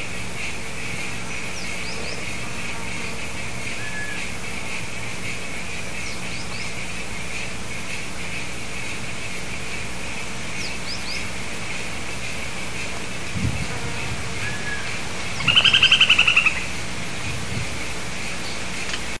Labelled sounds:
Hook-billed Kite (Chondrohierax uncinatus)
- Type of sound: song